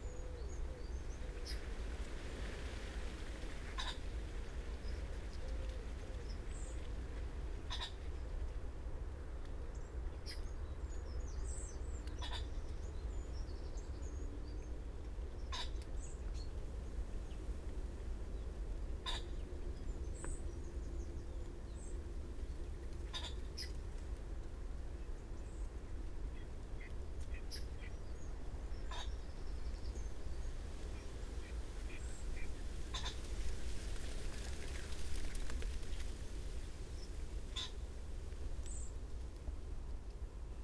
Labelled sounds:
Common Pheasant (Phasianus colchicus)
- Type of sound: call